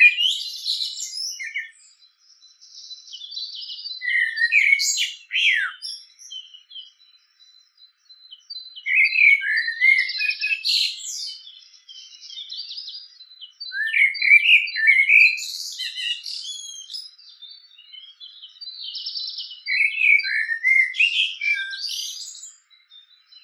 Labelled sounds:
Common Blackbird (Turdus merula)
- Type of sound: song